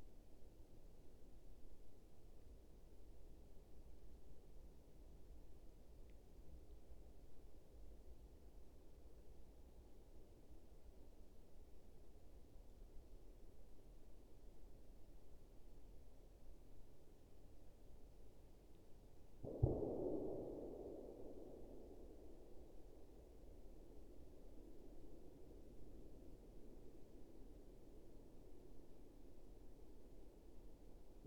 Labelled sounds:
Great Grey Owl (Strix nebulosa)
- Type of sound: song